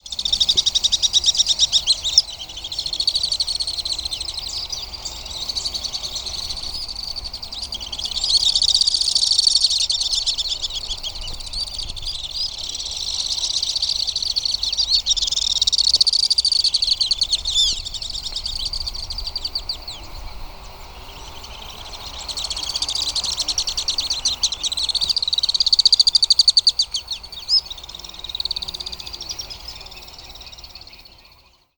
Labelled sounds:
Alpine Swift (Tachymarptis melba)
- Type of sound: flight call
- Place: San Sosti, Province of Cosenza, Calabria, Italy
- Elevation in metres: 170
- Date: 2023-07-09 11:55